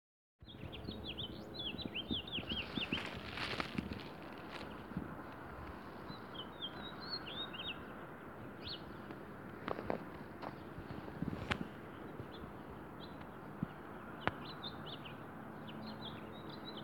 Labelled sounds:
House Finch (Haemorhous mexicanus)
- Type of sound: song
- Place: Calgary AB, Canada
- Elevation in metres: 1000
- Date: 2018-04-01 14:00
- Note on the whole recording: Is this a house finch?